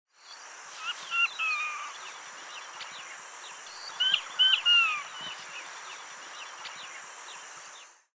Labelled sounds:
King Quail (Synoicus chinensis)
- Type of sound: song
- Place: Manas National Park, Assam, India
- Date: 2018-04-09 06:30
- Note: ID based on similarity with XC194163